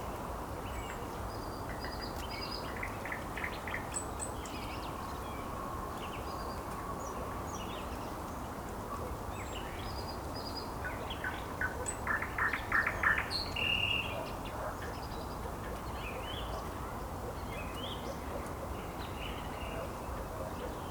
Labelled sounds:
Thrush Nightingale (Luscinia luscinia)
- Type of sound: song